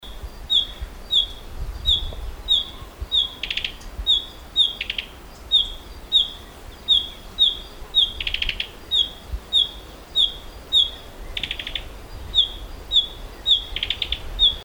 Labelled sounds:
Green-backed Flycatcher (Ficedula elisae)
- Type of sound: call
- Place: Wuling Shan Nature Reserve, Hebei Province, China
- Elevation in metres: 1320
- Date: 2011-05-31 10:30